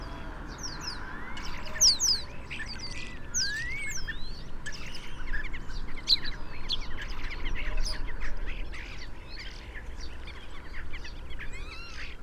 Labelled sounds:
Common Starling (Sturnus vulgaris)
- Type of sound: call, imitation, song
- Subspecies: vulgaris
- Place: Ryedale District, (near Helperthorpe), North Yorkshire, England, United Kingdom
- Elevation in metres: 80
- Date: 2019-08-30 08:31
- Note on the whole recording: Starling call ... song ... not filtered ... parabolic ... background noise ... small flock on telegraph wires